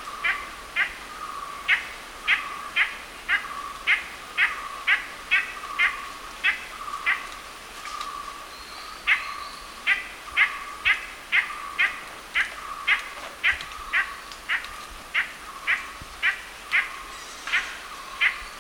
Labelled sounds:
White-throated Bulbul (Alophoixus flaveolus)